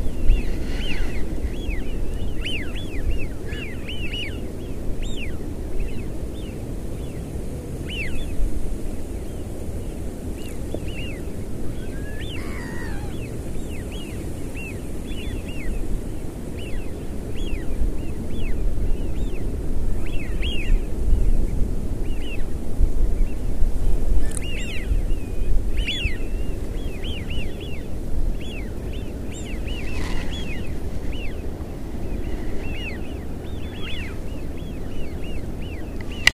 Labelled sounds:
Eurasian Wigeon (Mareca penelope)
- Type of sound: call